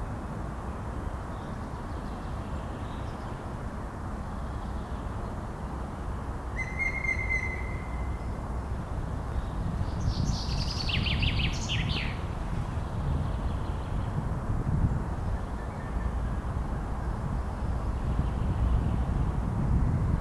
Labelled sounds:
Grey-headed Woodpecker (Picus canus)